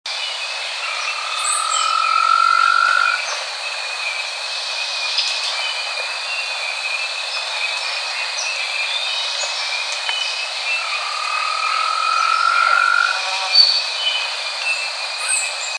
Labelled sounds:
Grauer's Warbler (Graueria vittata)
- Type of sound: song
- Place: Ruhija, Bwindi Impenetrable Forest, Kisoro, Western Region, Uganda
- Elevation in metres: 2400
- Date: 2012-09-10 09:30
- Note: Same bird as XC113436